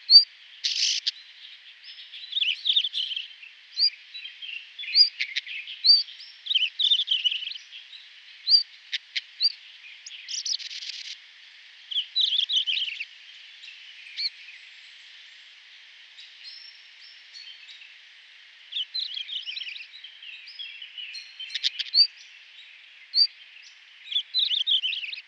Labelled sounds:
Red-flanked Bluetail (Tarsiger cyanurus)
- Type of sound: song